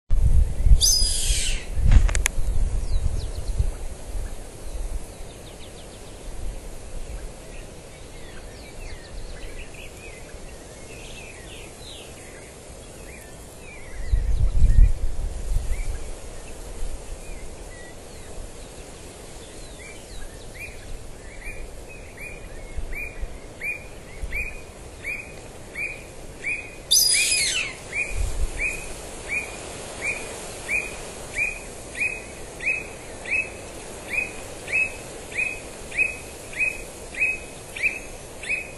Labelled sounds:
Yellow-headed Caracara (Milvago chimachima)
- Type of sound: song
- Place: Alrededores Paso Centurión, Cerro Largo, Uruguay
- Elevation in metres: 70
- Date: 2015-11-02 08:00